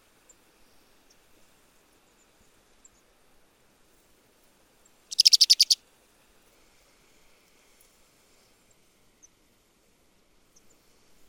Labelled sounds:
White-throated Earthcreeper (Upucerthia albigula)
- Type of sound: song